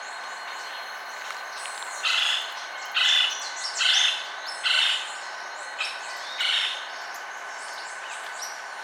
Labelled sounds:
Red-crowned Woodpecker (Melanerpes rubricapillus)
- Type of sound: song
- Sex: male
- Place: Radisson Summit Hotel, Panamá, Panama
- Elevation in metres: 110
- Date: 2018-03-25 07:50